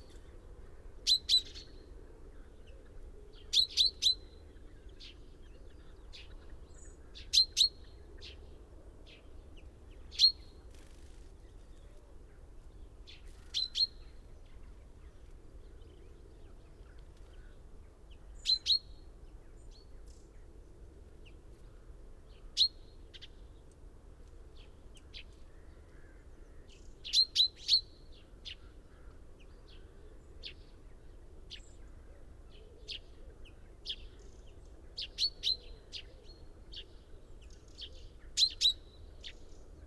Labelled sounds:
Common Chaffinch (Fringilla coelebs)
- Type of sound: call